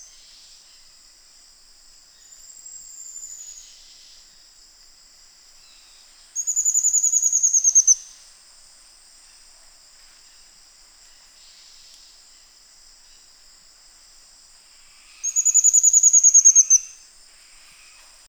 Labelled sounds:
Rufous-backed Stipplethroat (Epinecrophylla haematonota)
- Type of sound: song